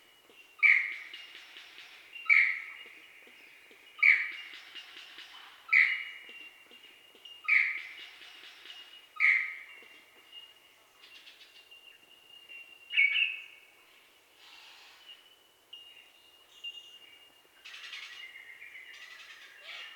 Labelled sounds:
Superb Lyrebird (Menura novaehollandiae)
- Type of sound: song